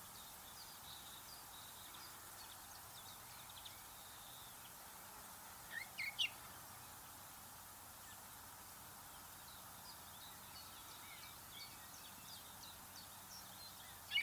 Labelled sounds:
Eurasian Blackcap (Sylvia atricapilla)
- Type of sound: song